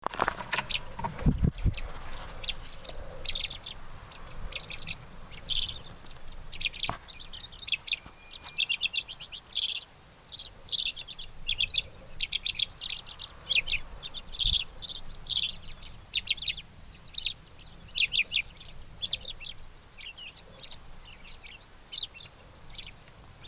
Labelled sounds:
Melodious Lark (Mirafra cheniana)
- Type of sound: imitation, song
- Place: Bekerfontein, Bloemfontein, Free State, South Africa
- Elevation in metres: 1400
- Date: 2023-02-05 09:30